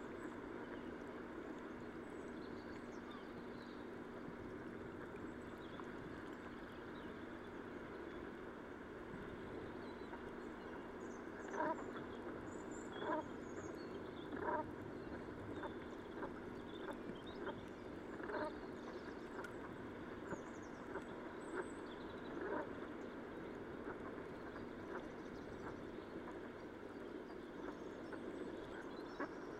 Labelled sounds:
Brant Goose (Branta bernicla)
- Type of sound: call